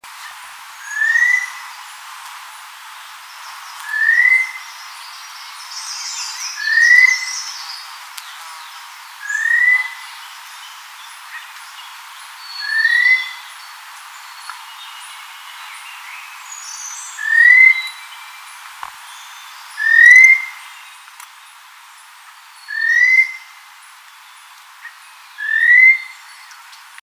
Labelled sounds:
Ruddy-capped Nightingale-Thrush (Catharus frantzii)
- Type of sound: call
- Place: Los Quetzales Ecolodge, Chirique Province, Panama., Panama
- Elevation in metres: 2200
- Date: 2010-04-17